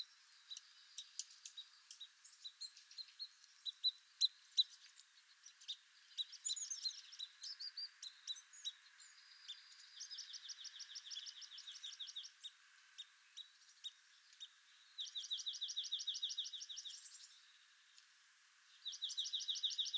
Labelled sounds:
Dark-eyed Junco (Junco hyemalis)
- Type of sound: song